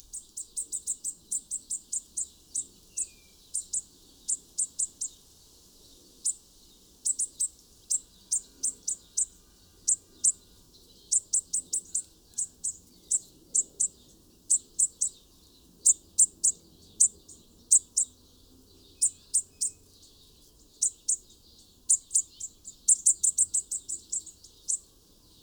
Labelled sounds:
American Bushtit (Psaltriparus minimus)
- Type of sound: call
- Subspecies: iulus
- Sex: male
- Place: Lomas de Bezares Miguel Hidalgo Mexico city, Mexico
- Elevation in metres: 2500
- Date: 2018-05-29 20:00
- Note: Wildtronics mono amplified Tascam DR05 Audacity normalized -2 db y Aufilter